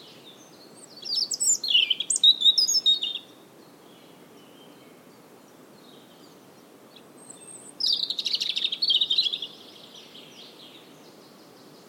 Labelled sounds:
European Robin (Erithacus rubecula)
- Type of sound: song